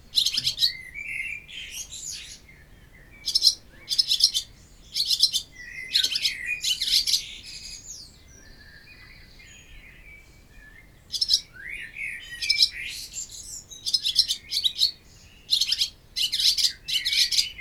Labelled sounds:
Barn Swallow (Hirundo rustica)
- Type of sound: song